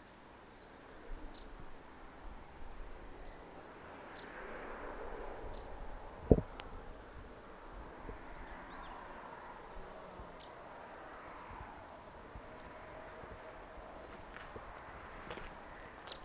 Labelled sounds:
Tickell's Leaf Warbler (Phylloscopus affinis)
- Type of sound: call